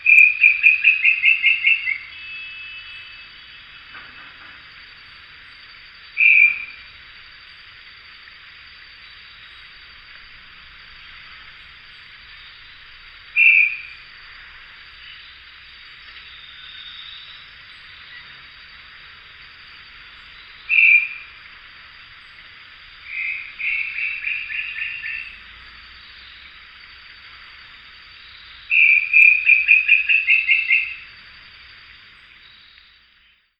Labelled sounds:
Brown Tinamou (Crypturellus obsoletus)
- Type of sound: song